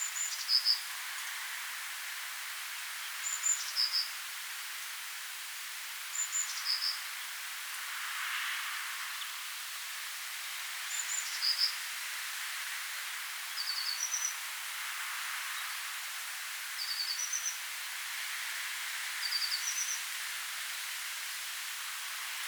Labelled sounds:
Eurasian Blue Tit (Cyanistes caeruleus)
- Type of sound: song